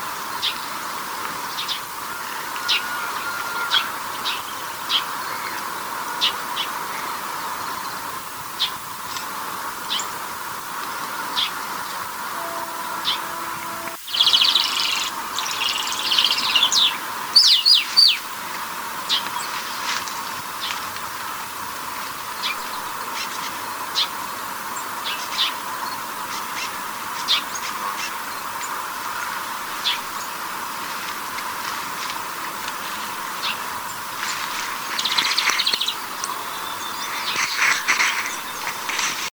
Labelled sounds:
Unicolored Blackbird (Agelasticus cyanopus)
- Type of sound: song
- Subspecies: cyanopus
- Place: Reserva Ecológica Costanera Sur, Buenos Aires, Argentina
- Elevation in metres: 0
- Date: 2008-08-30